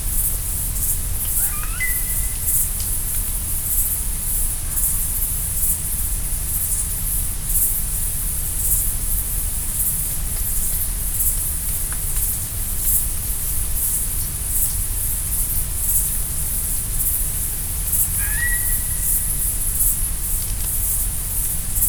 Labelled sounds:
Eurasian Curlew (Numenius arquata)
- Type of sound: call, flight call, nocturnal flight call
- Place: Omberg, Vadstena, Östergötland, Sweden
- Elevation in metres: 240
- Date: 2021-08-23 00:37